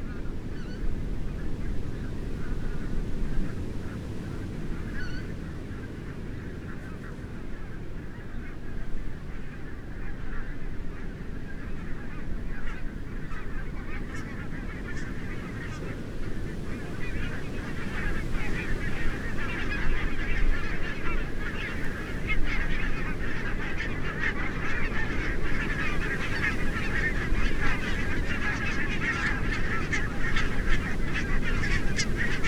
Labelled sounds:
Pink-footed Goose (Anser brachyrhynchus)